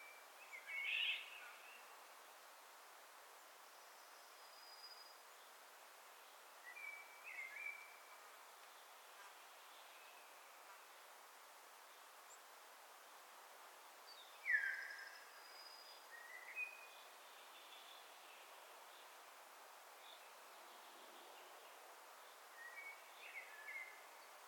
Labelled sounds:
Eurasian Golden Oriole (Oriolus oriolus)